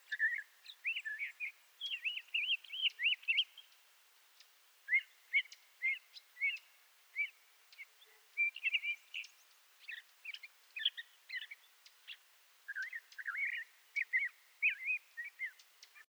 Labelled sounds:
Crissal Thrasher (Toxostoma crissale)
- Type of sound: song